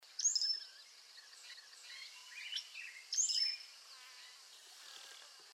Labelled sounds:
Brown-headed Cowbird (Molothrus ater)
- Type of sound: call
- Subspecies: obscurus
- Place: Arroyo Uvalama, Álamos, Sonora, Mexico
- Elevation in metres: 400
- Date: 2018-05-10 07:49